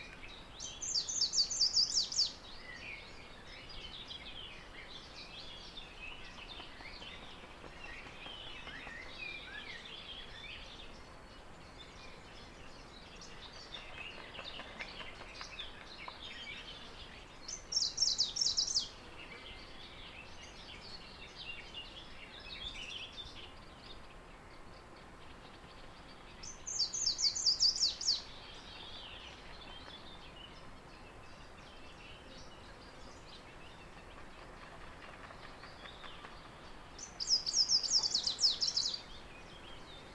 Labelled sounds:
Greenish Warbler (Phylloscopus trochiloides)
- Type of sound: song
- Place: Greifswalder Oie, Mecklenburg-Vorpommern, Germany
- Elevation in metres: 10
- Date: 2020-06-07 07:30